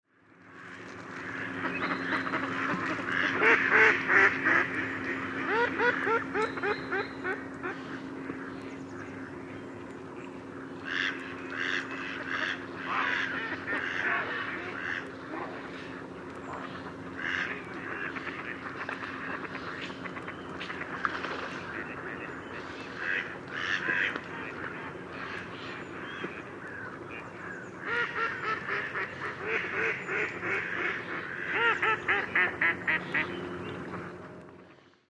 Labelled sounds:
Mallard (Anas platyrhynchos)
- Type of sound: call
- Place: Windheimer Marsch, Windheim, Minden-Lübbecke (near Petershagen), Detmold, Nordrhein-Westfalen, Germany
- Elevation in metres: 30
- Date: 2009-12-28 16:39
- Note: Flock feeding and resting in partly flooded bog-wood. Recording Equipment: Telinga Pro7 + Tascam HDP2